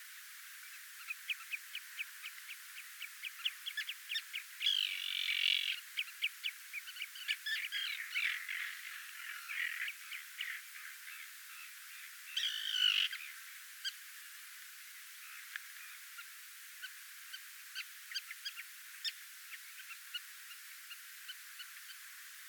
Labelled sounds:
Common Redshank (Tringa totanus)
- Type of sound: alarm call
- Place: Gruissan, Aude, Languedoc-Roussillon, France
- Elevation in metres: 0
- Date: 2015-05-24 19:30